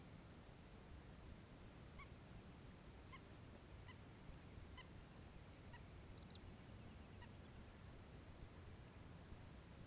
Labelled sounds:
Common Moorhen (Gallinula chloropus)
- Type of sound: call
- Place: Gmina Rydzyna (near Dąbcze), leszczyński, Greater Poland Voivodeship, Poland
- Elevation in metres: 90
- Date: 2019-08-26 23:30
- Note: Small water reservoir (ca 40 ha) close to small city. Nocturnal recording. Recorder Zoom H1. No edit. After discussion: European Beaver